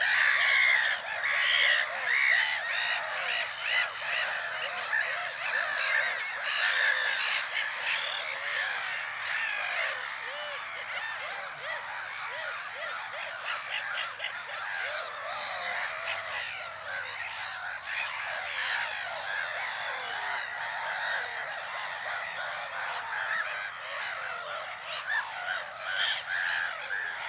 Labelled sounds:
Black-headed Gull (Chroicocephalus ridibundus)